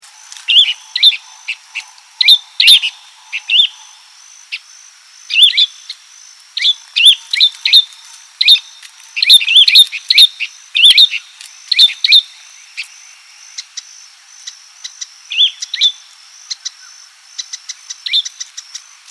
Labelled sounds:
Hill Prinia (Prinia superciliaris)
- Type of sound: song
- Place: Ho Tuyen Lam, Da Lat, South Annam, Vietnam